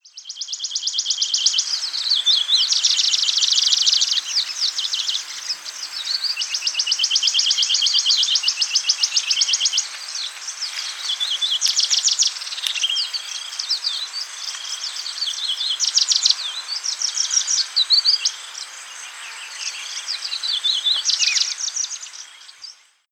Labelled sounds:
Grey-breasted Prinia (Prinia hodgsonii)
- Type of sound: song
- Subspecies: erro
- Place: Lai Ngao (near Muang Yai), Wiang Kaen District, Chiang Rai, Thailand
- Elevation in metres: 340
- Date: 2023-05-14 15:57
- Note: Singing from atop a bush in scrub among agriculture